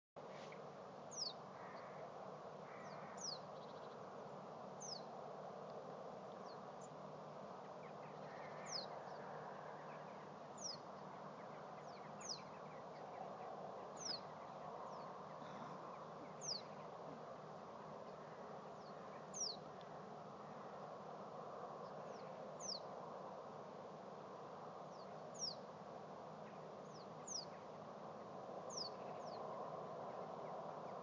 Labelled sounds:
Common Reed Bunting (Emberiza schoeniclus)
- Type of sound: call
- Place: Empingham, Rutland, England, United Kingdom
- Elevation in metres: 70
- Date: 2019-01-20 10:16
- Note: Unmodified recording of bird calling from hawthorn in valley by stream